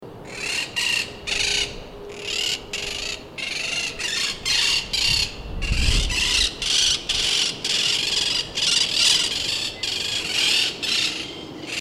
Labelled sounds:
Monk Parakeet (Myiopsitta monachus)
- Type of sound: call
- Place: London Borough of Tower Hamlets (near London), Greater London, England, United Kingdom
- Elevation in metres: 10
- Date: 2014-03-22 08:30